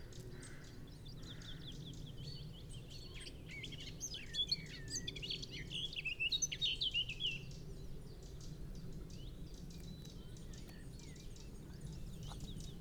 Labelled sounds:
Eurasian Blackcap (Sylvia atricapilla)
- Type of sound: song